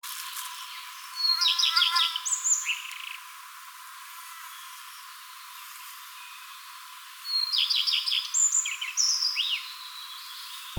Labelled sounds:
Common Redstart (Phoenicurus phoenicurus)
- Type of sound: song
- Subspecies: phoenicurus
- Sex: male
- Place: Urzhumka, Zvenigovsky District, Mari El Republic, Russian Federation
- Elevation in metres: 60
- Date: 2014-05-22 09:30